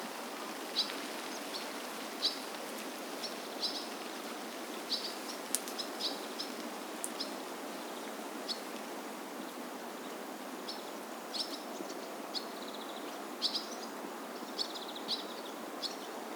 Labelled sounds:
Barn Swallow (Hirundo rustica)
- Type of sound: flight call
- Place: Mata Nacional das Dunas de Vila Real de Santo António (near Vila Real de Santo António), Vila Real de Santo António, Faro, Portugal
- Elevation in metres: 0
- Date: 2019-06-28 12:04